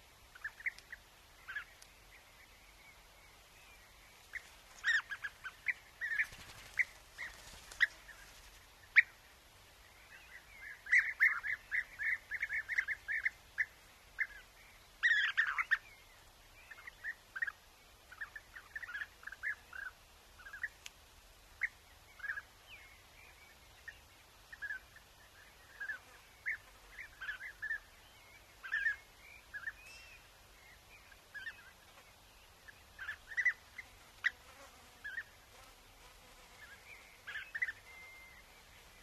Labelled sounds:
European Bee-eater (Merops apiaster)